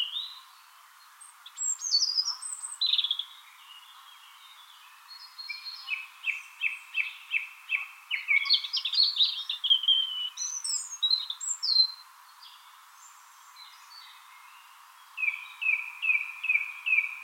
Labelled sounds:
Song Thrush (Turdus philomelos)
- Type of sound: song